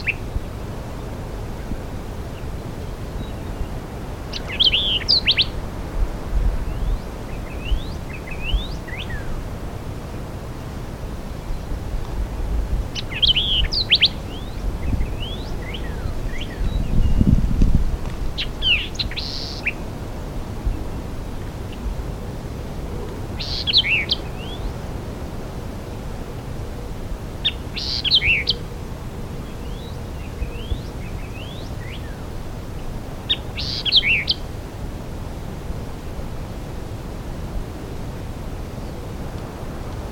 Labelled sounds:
White-eyed Vireo (Vireo griseus)
- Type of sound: song